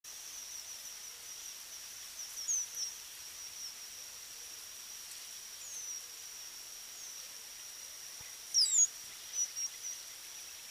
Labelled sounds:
Eurasian Penduline Tit (Remiz pendulinus)
- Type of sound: call
- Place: brazo del este, sevilla, andalucía, Spain
- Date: 2016-08-13